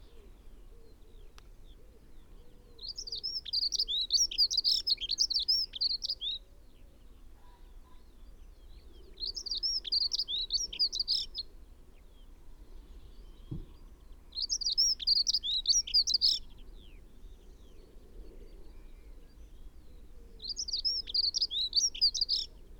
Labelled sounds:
Dunnock (Prunella modularis)
- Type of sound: song
- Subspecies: occidentalis
- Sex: male
- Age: adult
- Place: Ryedale District, (near West Lutton), North Yorkshire, England, United Kingdom
- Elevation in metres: 100
- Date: 2021-04-09 07:14